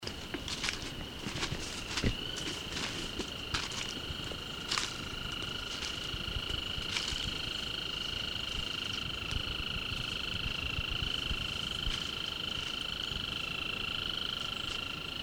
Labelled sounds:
Spillmann's Tapaculo (Scytalopus spillmanni)
- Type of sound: song
- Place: Napo: pass of Cord. de los Guacamayos, Ecuador
- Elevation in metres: 2300
- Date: 1991-09-04 16:45